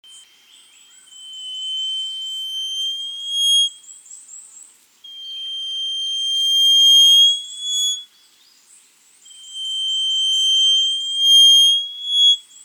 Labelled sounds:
Black-and-gold Cotinga (Lipaugus ater)
- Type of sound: song
- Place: Rio de Janeiro; Serra do Orgaos NP, Brazil
- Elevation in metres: 1000
- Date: 2002-09-12 11:00
- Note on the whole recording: Pedra do Sino trail. Montane forest